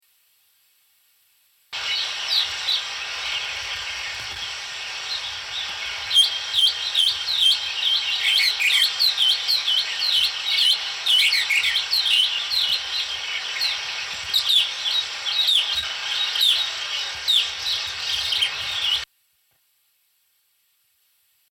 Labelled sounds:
Hill Prinia (Prinia superciliaris)
- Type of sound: song
- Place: Tuyen Lam, Vietnam